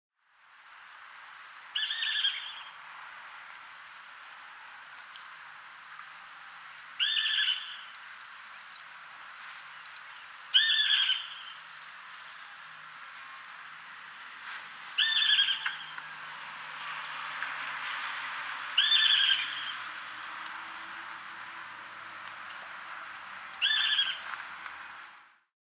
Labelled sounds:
Rouget's Rail (Rougetius rougetii)
- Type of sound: call
- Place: Dinsho wetlands, Ethiopia
- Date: 2015-12-09 13:00